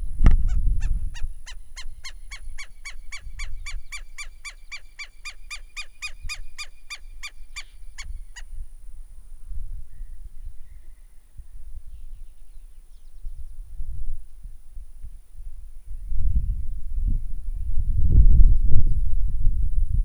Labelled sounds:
Southern Lapwing (Vanellus chilensis)
- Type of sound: call
- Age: adult
- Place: Canaã dos Carajás, State of Pará, Brazil
- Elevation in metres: 750
- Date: 2023-09-25 17:40